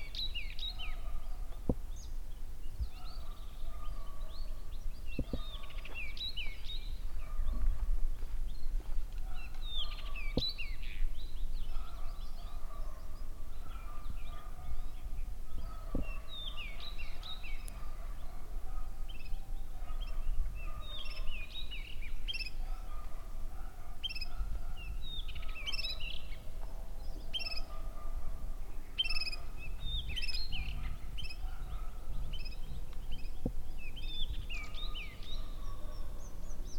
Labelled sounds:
Little Rock Thrush (Monticola rufocinereus)
- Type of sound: song